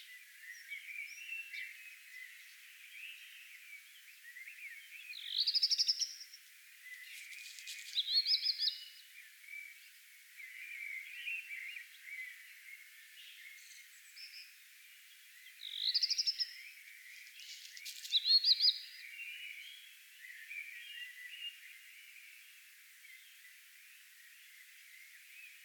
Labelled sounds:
Black Redstart (Phoenicurus ochruros)
- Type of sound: song